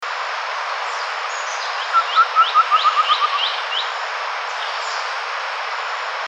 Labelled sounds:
Crescent-chested Babbler (Cyanoderma melanothorax)
- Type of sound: song
- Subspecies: melanothorax
- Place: Gunung Halimun National Park, Java, Indonesia
- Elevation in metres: 1000
- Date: 2012-11-03
- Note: Same bird as on XC166757, single song phrase